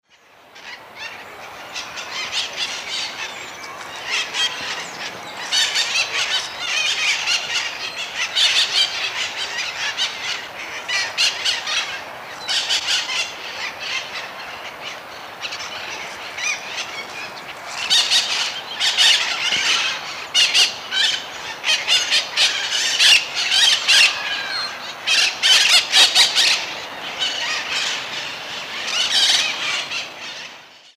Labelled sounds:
White-eyed Parakeet (Psittacara leucophthalmus)
- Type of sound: call
- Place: Parque Pereyra Iraola, La Plata, Buenos Aires, Argentina
- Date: 2001-07-29